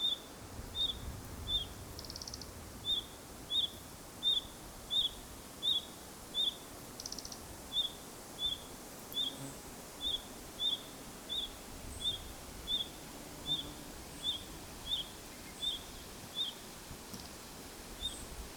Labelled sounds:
Red-breasted Flycatcher (Ficedula parva)
- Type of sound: alarm call